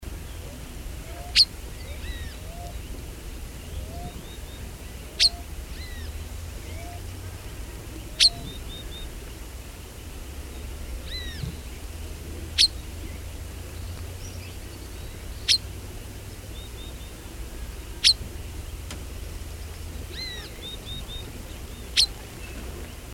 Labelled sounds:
Red-breasted Blackbird (Leistes militaris)
- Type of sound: call
- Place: Roraima. RR-202, 180km N of Boa Vista, Brazil
- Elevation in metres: 110
- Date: 2001-07-14 15:40
- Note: Open savanna 12km west of Contão - natural calls by male on bush, carrying something in beak